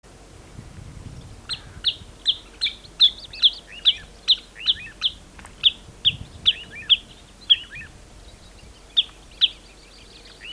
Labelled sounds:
Wood Sandpiper (Tringa glareola)
- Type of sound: alarm call
- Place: Kazaly District, Kyzylorda Province, Kazakhstan
- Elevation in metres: 90
- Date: 2014-05-16 04:30